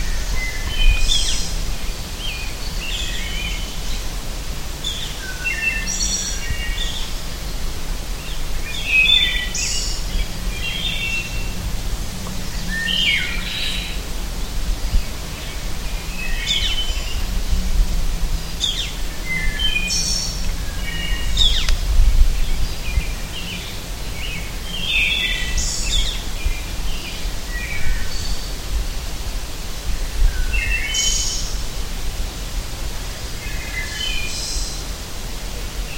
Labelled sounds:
Wood Thrush (Hylocichla mustelina)
- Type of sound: song